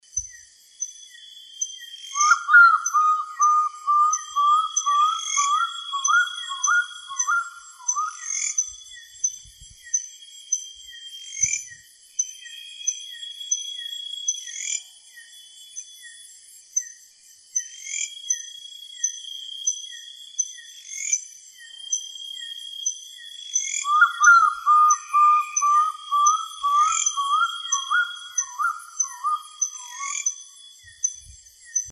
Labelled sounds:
Oriental Bay Owl (Phodilus badius)
- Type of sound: call
- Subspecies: badius
- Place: Way Kambas NP, Lampung, Sumatra, Indonesia
- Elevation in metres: 20
- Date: 2008-07-23 21:07